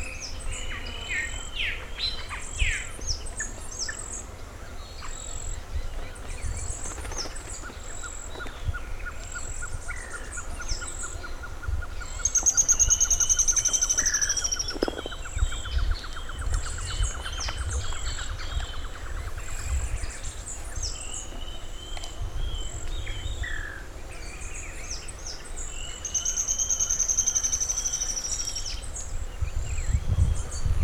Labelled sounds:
White-bellied Piculet (Picumnus spilogaster)
- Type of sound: song